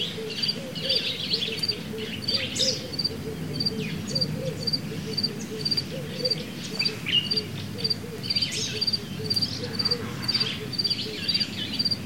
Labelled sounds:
Red-eyed Dove (Streptopelia semitorquata)
- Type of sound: song
- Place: Masai Lodge Nairobi, Kenya
- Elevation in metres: 1500
- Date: 2011-11-25 06:00
- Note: Zoom H4n Røde videomic